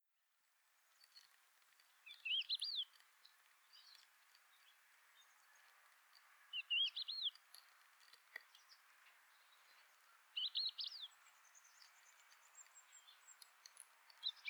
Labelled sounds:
Crested Lark (Galerida cristata)
- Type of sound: song
- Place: Comarca de Antequera (near Antequera), Málaga, Andalucía, Spain
- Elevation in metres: 420
- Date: 2017-10-11 10:00
- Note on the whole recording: highpass filter, noisereduction, fader farmland